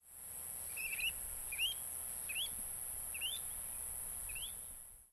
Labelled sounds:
Pacific Golden Plover (Pluvialis fulva)
- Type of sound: flight call
- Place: South Andaman, Andaman and Nicobar Islands, India
- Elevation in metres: 10
- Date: 2016-10-25 07:00
- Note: Flight call as single adult and juvenile birds flushed from dry ground amidst marshy fields